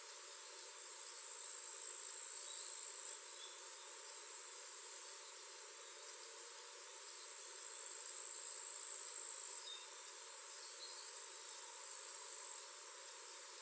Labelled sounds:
European Robin (Erithacus rubecula)
- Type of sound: song